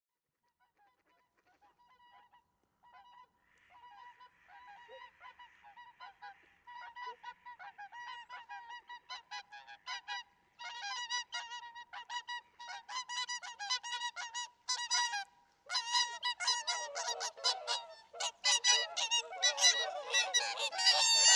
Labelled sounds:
Whooper Swan (Cygnus cygnus)
- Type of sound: call
- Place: Ängelholm Municipality, Skåne län, Sweden
- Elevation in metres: 70
- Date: 2013-02-01 10:00
- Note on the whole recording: Small flock calling in flight and joining other Whooper Swans resting on a lake. After some greetings and debating, things settle